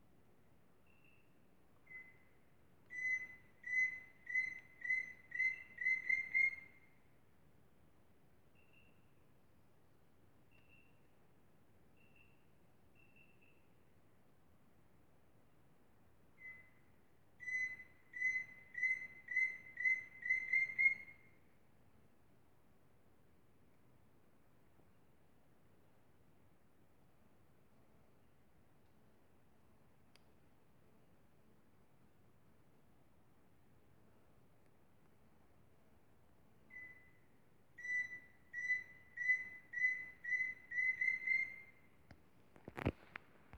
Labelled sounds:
Chestnut-naped Antpitta (Grallaria nuchalis)
- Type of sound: song